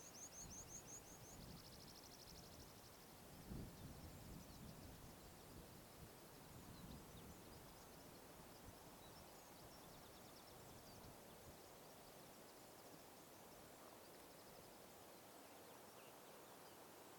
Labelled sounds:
European Rock Pipit (Anthus petrosus)
- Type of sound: song